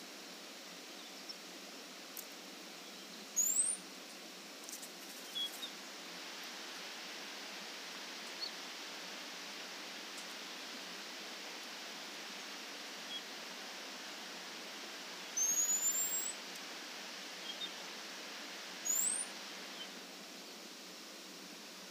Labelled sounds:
Barred Fruiteater (Pipreola arcuata)